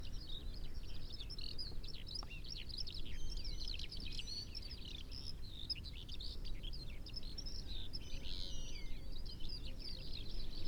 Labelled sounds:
Eurasian Skylark (Alauda arvensis)
- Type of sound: song
- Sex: male
- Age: adult
- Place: Ryedale District, (near Helperthorpe), North Yorkshire, England, United Kingdom
- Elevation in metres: 80
- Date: 2021-02-20 07:51
- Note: Skylark song ... dpa 4060s in parabolic on tripod to MixPre3 ... not edited ... background noise